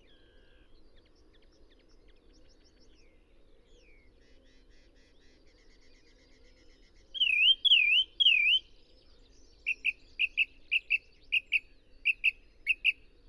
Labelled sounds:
Song Thrush (Turdus philomelos)
- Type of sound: song